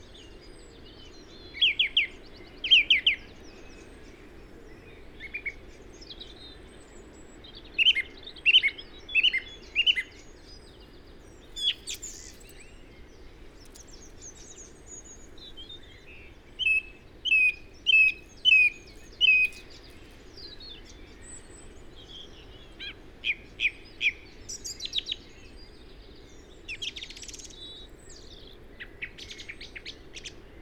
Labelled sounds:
Song Thrush (Turdus philomelos)
- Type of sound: song
- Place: Ryedale District (near Helperthorpe), North Yorkshire, England, United Kingdom
- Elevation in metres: 80
- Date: 2017-03-14 04:47